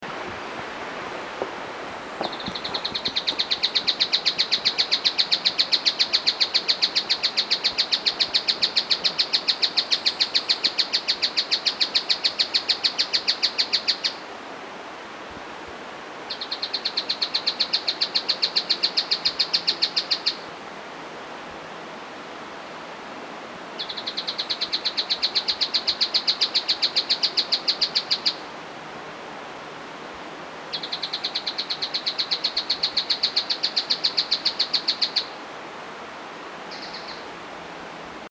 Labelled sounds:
Silvery-fronted Tapaculo (Scytalopus argentifrons)
- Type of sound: song
- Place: Copey District, Dota, San José, Costa Rica
- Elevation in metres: 2600
- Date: 2019-07-25 08:00